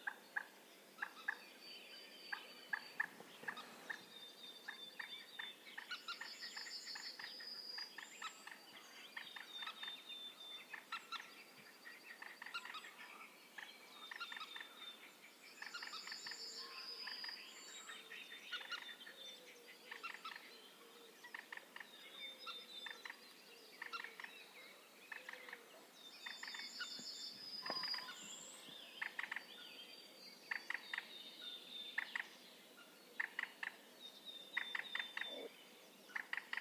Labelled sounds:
Common Moorhen (Gallinula chloropus)
- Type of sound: call